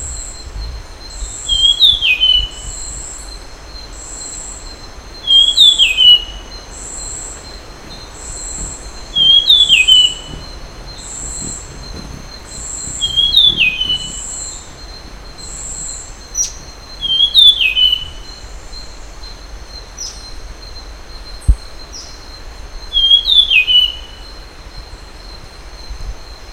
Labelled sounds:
White-breasted Wood Wren (Henicorhina leucosticta)
- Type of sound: call